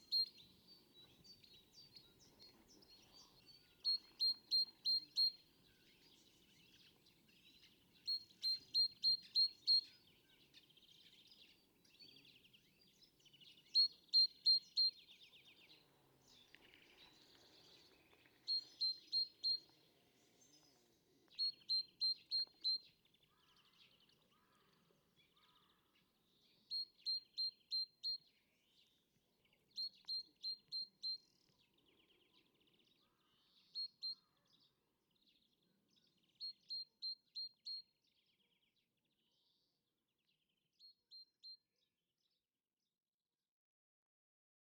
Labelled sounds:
Great Tit (Parus major)
- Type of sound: song